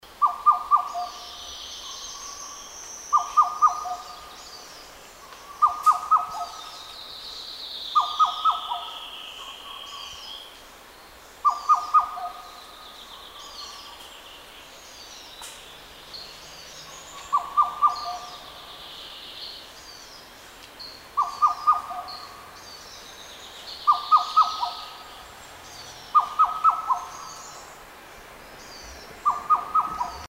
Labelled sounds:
Madagascar Cuckoo (Cuculus rochii)
- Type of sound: song
- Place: Mantadia National Park, Moramanga, Toamasina, Madagascar
- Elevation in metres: 950
- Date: 2013-11-17 10:00